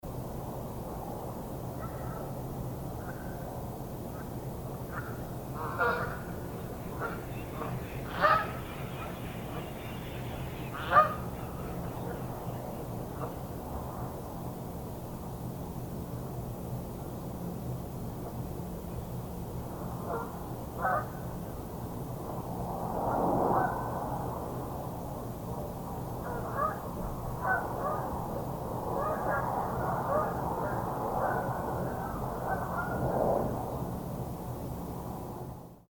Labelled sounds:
Canada Goose (Branta canadensis)
- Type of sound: nocturnal flight call
- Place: Pihlajamäki, Helsinki, Uusimaa, Finland
- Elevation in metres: 40
- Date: 2020-12-11 03:12